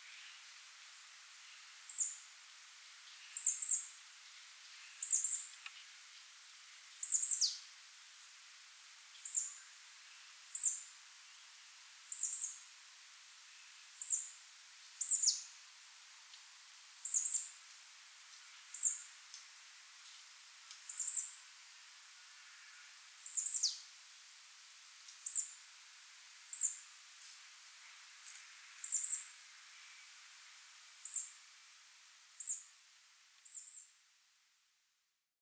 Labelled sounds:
Marsh Tit (Poecile palustris)